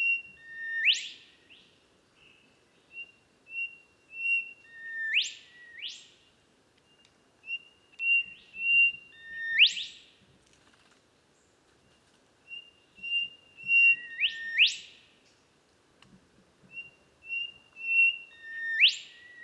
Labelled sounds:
Australian Golden Whistler (Pachycephala pectoralis)
- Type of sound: song